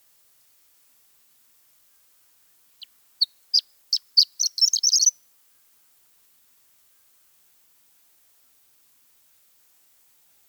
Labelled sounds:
Horned Lark (Eremophila alpestris)
- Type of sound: song